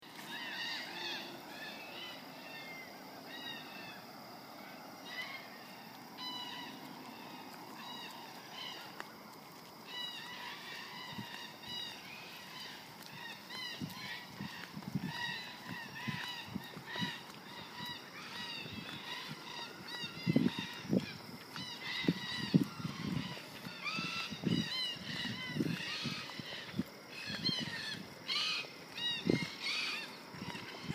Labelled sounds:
Red-tailed Black Cockatoo (Calyptorhynchus banksii)
- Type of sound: begging call, call
- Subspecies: naso
- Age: juvenile
- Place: High Wycombe, Western Australia, Australia
- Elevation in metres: 40
- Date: 2014-01-29 19:00
- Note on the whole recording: At least 20 individuals in the surrounding region, with at least 5 individuals recorded on this file within a large Eucalypt tree which they roost in overnight. Was recording from right below the tree